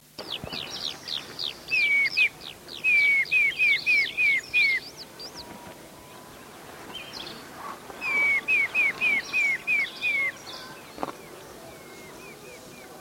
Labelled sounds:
Plain Laughingthrush (Pterorhinus davidi)
- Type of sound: song
- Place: Qinghai, just outside of Xining, Lao Yi Shan, China
- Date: 2005-06-22
- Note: Previously published on AVoCet as AV5140. Certainty: slightly less than 100%. ID determined by: not specifically indicated; recordist normally sees birds recorded and indicates if any question; similar in quality to XC cuts, with different pattern. GPS: GeoHack. Habitat: scrubby, bushy site